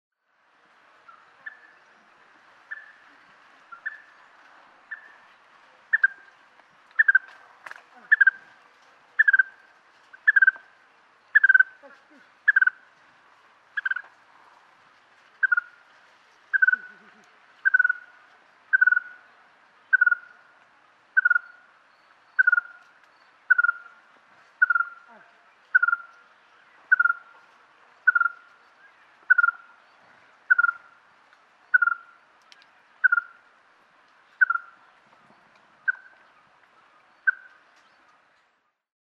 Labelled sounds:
Red-fronted Tinkerbird (Pogoniulus pusillus)
- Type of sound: song
- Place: Bishangari area, Lake Langano, Ethiopia
- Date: 2015-12-08 10:30